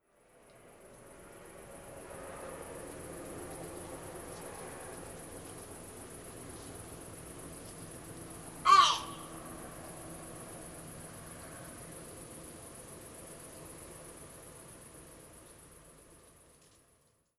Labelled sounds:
Eurasian Bittern (Botaurus stellaris)
- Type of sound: nocturnal flight call
- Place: Bodegraven, Bodegraven-Reeuwijk, Zuid-Holland, Netherlands
- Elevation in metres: 0
- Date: 2022-08-28 22:03